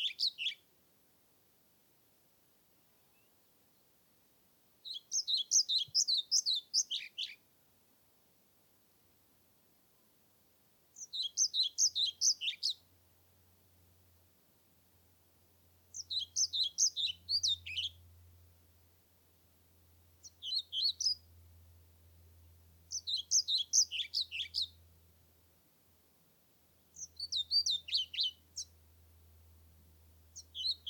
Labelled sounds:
European Pied Flycatcher (Ficedula hypoleuca)
- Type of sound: song